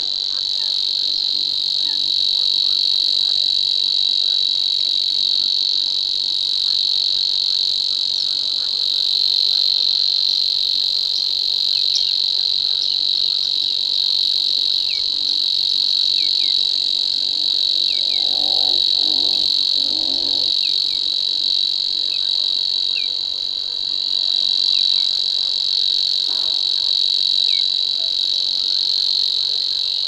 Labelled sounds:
Savi's Warbler (Locustella luscinioides)
- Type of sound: song